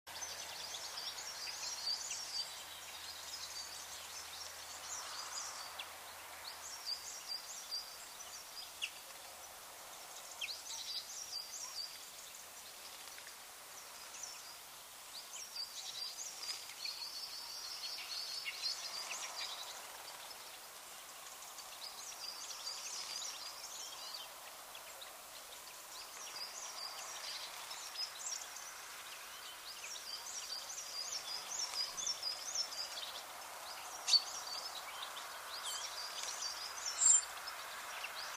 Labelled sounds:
Coal Tit (Periparus ater)
- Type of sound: song
- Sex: male
- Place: refugio de la serpiente, estepa, Sevilla, Andalucía, Spain
- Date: 2015-12-21